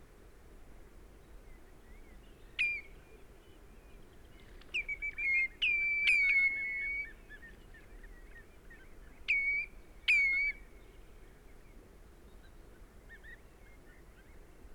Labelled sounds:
Common Redshank (Tringa totanus)
- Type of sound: call
- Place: Dervaig, Argyll and Bute, United Kingdom
- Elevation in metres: 0
- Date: 2015-05-16 21:15